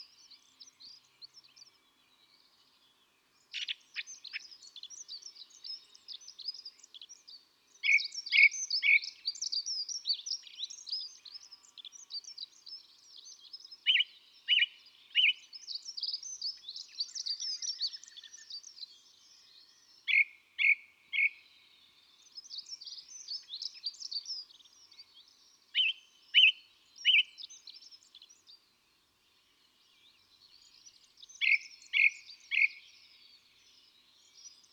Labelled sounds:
Ring Ouzel (Turdus torquatus)
- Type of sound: song